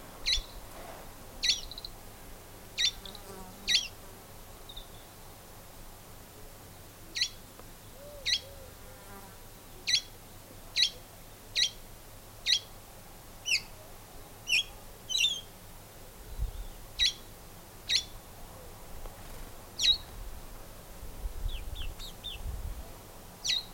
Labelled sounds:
Sooty Thrush (Turdus nigrescens)
- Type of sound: song